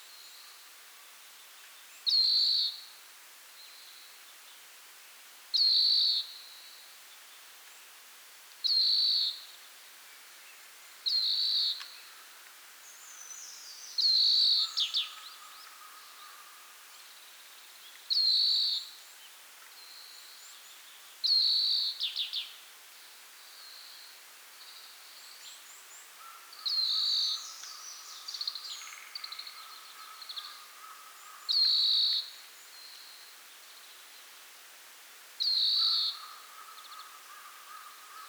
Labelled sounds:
Grey-capped Greenfinch (Chloris sinica)
- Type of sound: call, song
- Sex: male
- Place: Suburbs of Sapporo, Hokkaido, Japan
- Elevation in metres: 60
- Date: 2023-03-21 05:41
- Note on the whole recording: Same location as XC872882, XC872884. HPF